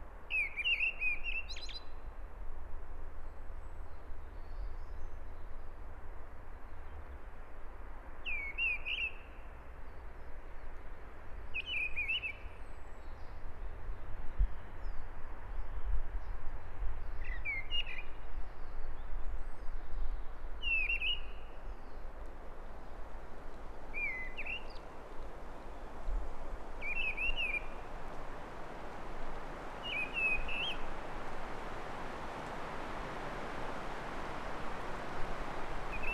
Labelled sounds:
Mistle Thrush (Turdus viscivorus)
- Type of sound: song